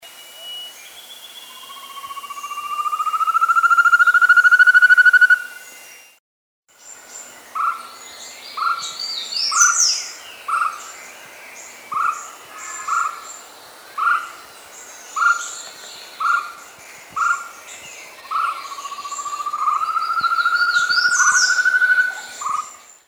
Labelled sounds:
Rufous-tailed Antthrush (Chamaeza ruficauda)
- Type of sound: call, song
- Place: Itatiaia National Park. Agulhas Negras road, Brazil
- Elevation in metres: 1800
- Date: 1997-09-19 07:14